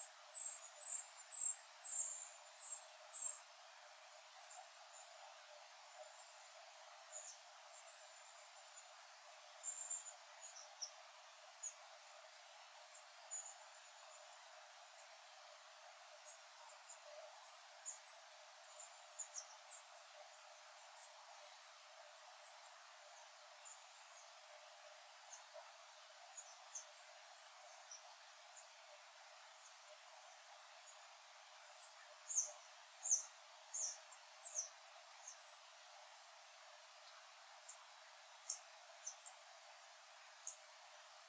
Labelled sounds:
Marsh Tit (Poecile palustris)
- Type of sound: call